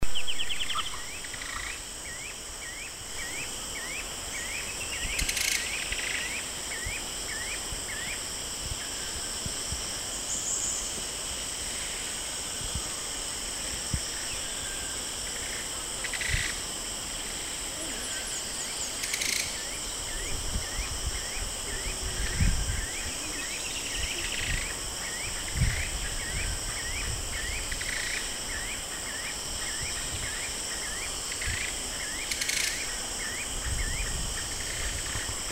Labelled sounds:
Spotted Puffbird (Bucco tamatia)
- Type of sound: song
- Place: San Lorenzo, Loreto, Peru
- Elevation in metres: 160
- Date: 2013-06-11 10:30